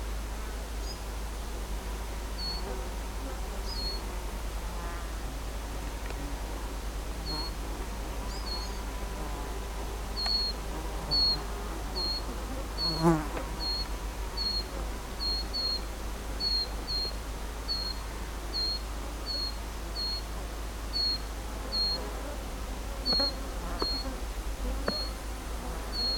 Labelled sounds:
Common Chiffchaff (Phylloscopus collybita)
- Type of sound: call